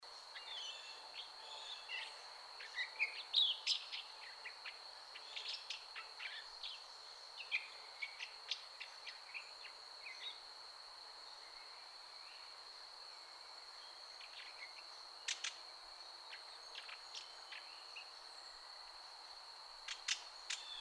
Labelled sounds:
Grey Catbird (Dumetella carolinensis)
- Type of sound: subsong
- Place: Lower Moreland (near Huntingdon Valley), Montgomery, Pennsylvania, United States
- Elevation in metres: 40
- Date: 2014-07-19 07:00
- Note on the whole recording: recently fledged bird, same as XC187936